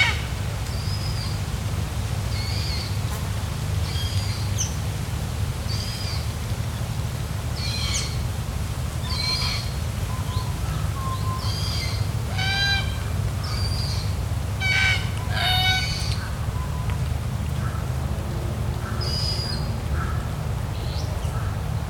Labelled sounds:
Red-tailed Black Cockatoo (Calyptorhynchus banksii)
- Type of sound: call